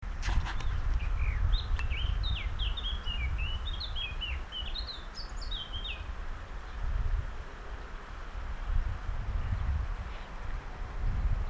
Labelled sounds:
Eurasian Blackcap (Sylvia atricapilla)
- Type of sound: song
- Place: Lučenec, Lučenec, Banskobystrický kraj, Slovakia
- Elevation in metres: 180
- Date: 2019-04-18 11:30